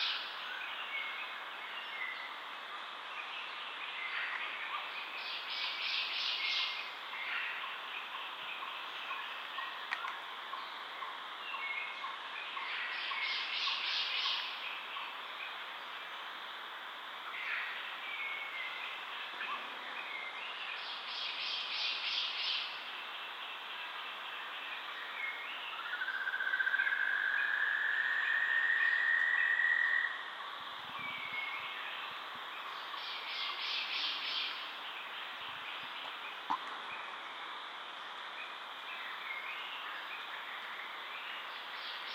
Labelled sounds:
Scaly-throated Honeyguide (Indicator variegatus)
- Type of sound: song